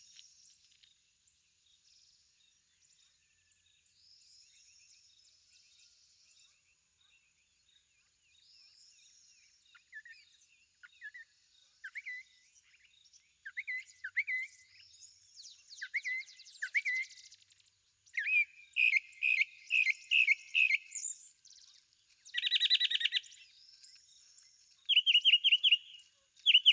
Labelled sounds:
Northern Mockingbird (Mimus polyglottos)
- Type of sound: song
- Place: San Pablo Etla, San Pablo Etla, Oaxaca, Mexico
- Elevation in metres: 1600
- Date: 2023-05-05 07:00
- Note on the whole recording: lot of mimicries